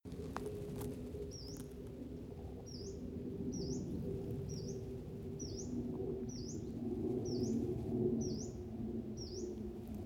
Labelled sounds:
Yellow-browed Warbler (Phylloscopus inornatus)
- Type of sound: call
- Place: San Gervasio Bresciano, Province of Brescia, Lombardy, Italy
- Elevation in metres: 50
- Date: 2023-10-25 16:00